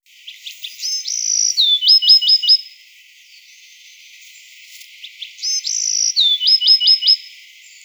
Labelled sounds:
Bewick's Wren (Thryomanes bewickii)
- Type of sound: song
- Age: adult
- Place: Bandon, Coos County, Oregon, United States
- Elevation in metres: 0
- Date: 2021-04-28 13:51